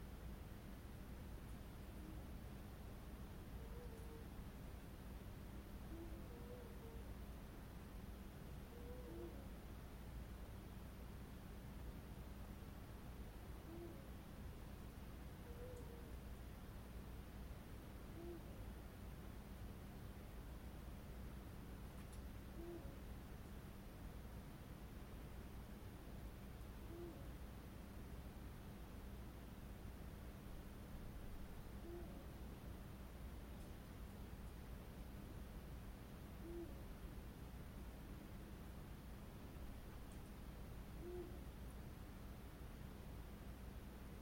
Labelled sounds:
Eurasian Eagle-Owl (Bubo bubo)
- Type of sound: call
- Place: Kleve (near Weeze), Düsseldorf, Nordrhein-Westfalen, Germany
- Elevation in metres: 30
- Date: 2019-07-08 00:22